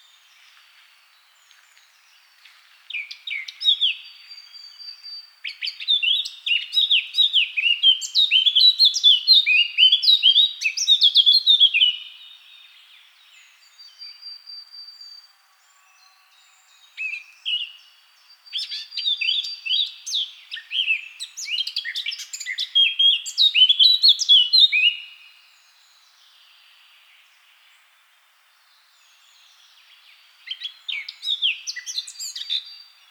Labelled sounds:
Eurasian Blackcap (Sylvia atricapilla)
- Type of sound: song